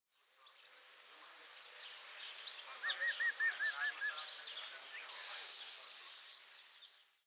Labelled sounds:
Grey-headed Woodpecker (Picus canus)
- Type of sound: song
- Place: Pusztaeldorado (near Tiszagyenda), Tiszafüred District, Jász-Nagykun-Szolnok, Hungary
- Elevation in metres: 80
- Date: 2021-07-15 18:24